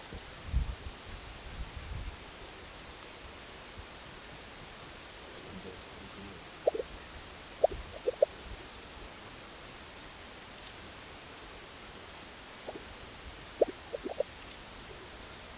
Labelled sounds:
Gunnison Grouse (Centrocercus minimus)
- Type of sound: song